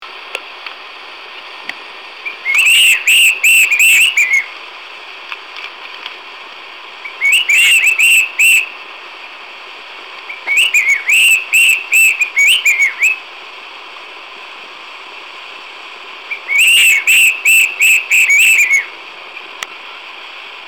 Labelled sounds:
Brown-capped Laughingthrush (Trochalopteron austeni)
- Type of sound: song
- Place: Matupi (near Awm Sawi (B)), Mindat, Chin State, Myanmar
- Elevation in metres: 1400
- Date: 2012-11-22 10:30